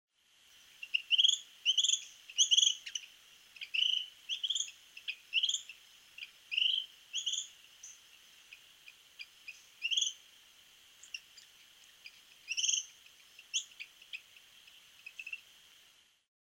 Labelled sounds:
Eared Pygmy Tyrant (Myiornis auricularis)
- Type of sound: call
- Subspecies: auricularis
- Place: Yacutinga Lodge, Andresito, Misiones, Argentina